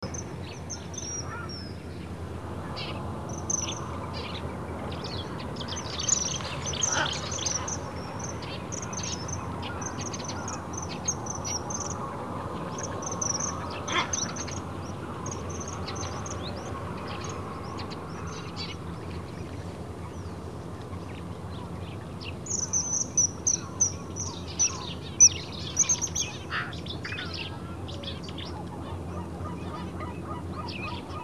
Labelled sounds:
Common Kingfisher (Alcedo atthis)
- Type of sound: call
- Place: Saintes-Maries-de-la-Mer, Bouches-du-Rhone, Provence-Alpes-Côte d'Azur, France
- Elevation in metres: 0
- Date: 1993-12-13 16:30